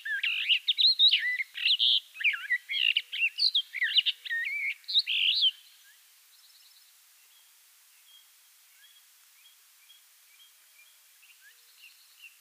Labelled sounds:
Grey Thrasher (Toxostoma cinereum)
- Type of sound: song